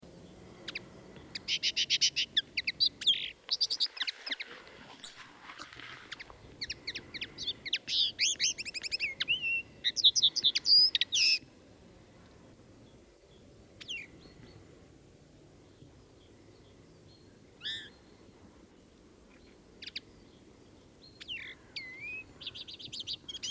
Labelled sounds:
Common Linnet (Linaria cannabina)
- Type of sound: song
- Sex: male
- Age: adult
- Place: Stange, Hedmark, Norway
- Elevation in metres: 150
- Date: 2022-04-02 11:23